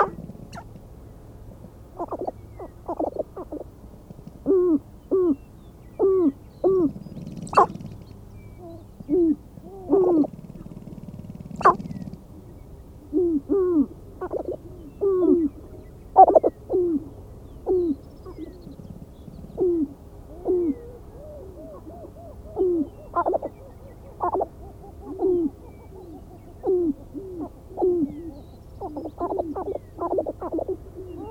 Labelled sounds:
Sharp-tailed Grouse (Tympanuchus phasianellus)